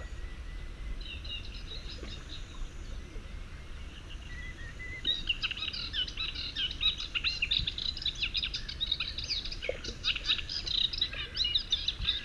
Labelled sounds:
Moustached Warbler (Acrocephalus melanopogon)
- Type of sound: song